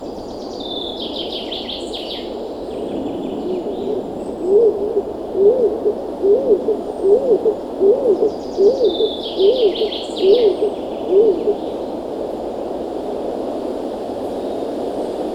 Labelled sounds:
Stock Dove (Columba oenas)
- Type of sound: song
- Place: Riesewohld, Dithmarschen, Schleswig-Holstein, Germany
- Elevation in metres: 55
- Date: 2012-06-13
- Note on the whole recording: in mixed forest with old beeches